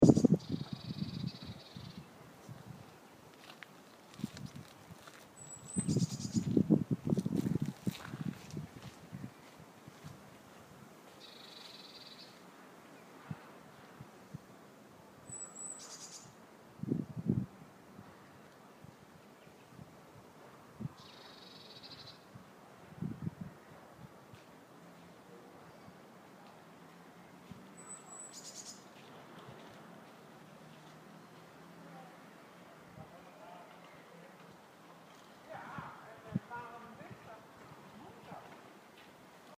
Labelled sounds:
Eurasian Blue Tit (Cyanistes caeruleus)
- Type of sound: call
- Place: Utrecht, Utrecht, Utrecht, Netherlands
- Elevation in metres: 3
- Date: 2016-04-23 18:41
- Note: The bird was sitting on the lower branches of a tree (at about 4 meters height), in a public garden near the city centre of Utrecht. It was singing in a sunny interval during a cold day of changeable weather, with hail and rain. No modifications were made to the recording. XC314012 was made on the exact same location a few hours earlier